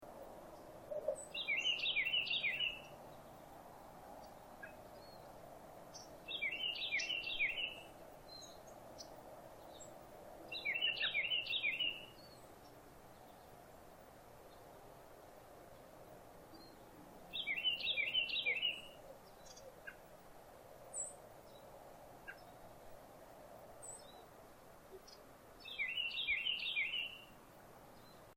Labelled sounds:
Carolina Wren (Thryothorus ludovicianus)
- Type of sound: call
- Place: New Mexico, Percha Dam State Park W. of I-25, Sierra County, New Mexico, United States
- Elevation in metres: 1300
- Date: 2016-11-26 06:46
- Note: Pre-sunrise song. Bird remained hidden in dense riparian foliage, just west of the Rio Grande